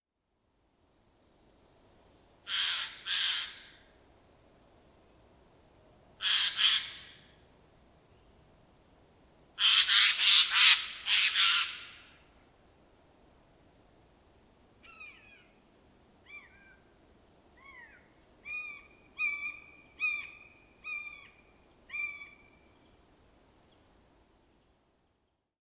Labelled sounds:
Eurasian Jay (Garrulus glandarius)
- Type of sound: call, flight call, mimicry/imitation
- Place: Överrödå, Umeå, Västerbottens län, Sweden
- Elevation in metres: 280
- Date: 2021-02-26 10:00
- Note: Mimicking Comon Buzzard